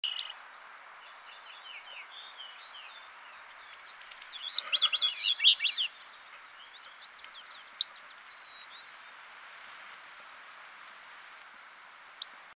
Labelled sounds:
White-crowned Sparrow (Zonotrichia leucophrys)
- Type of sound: call
- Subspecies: gambelii
- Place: Glenn Highway near Eureka Roadhouse (near Palmer), Matanuska-Susitna, Alaska, United States
- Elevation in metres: 950
- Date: 2015-06-10 20:58